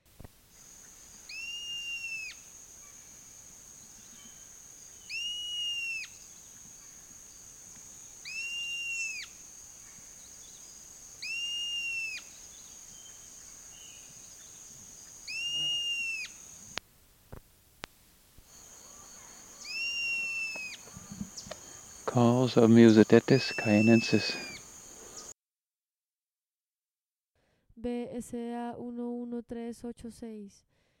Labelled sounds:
Rusty-margined Flycatcher (Myiozetetes cayanensis)
- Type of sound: call
- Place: Huila, San Agustin, Colombia
- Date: 1990-12-17